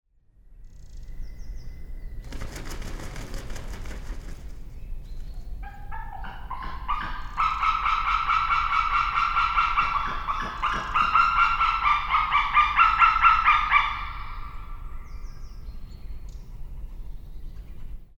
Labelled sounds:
White-tailed Eagle (Haliaeetus albicilla)
- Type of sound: song
- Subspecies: albicilla
- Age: adult
- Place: Poland
- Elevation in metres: 110
- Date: 2020-03-18 17:00
- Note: landing bird